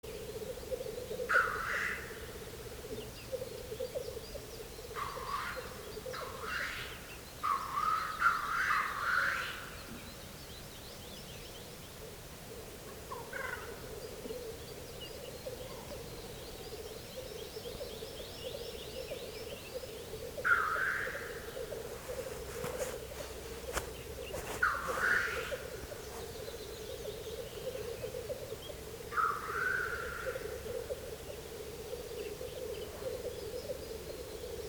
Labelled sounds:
Black Grouse (Lyrurus tetrix)
- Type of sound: song
- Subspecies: viridanus
- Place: Abzelilovskiy rayon, Respublika Bashkortostan, Russian Federation
- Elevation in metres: 500
- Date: 2016-05-06 03:00